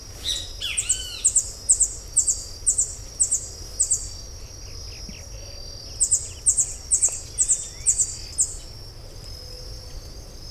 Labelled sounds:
Glittering-throated Emerald (Chionomesa fimbriata)
- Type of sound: song
- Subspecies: tephrocephala
- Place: Rio João Mendes, Niterói, Rio de Janeiro, Brazil
- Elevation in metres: 0
- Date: 2020-11-02 09:20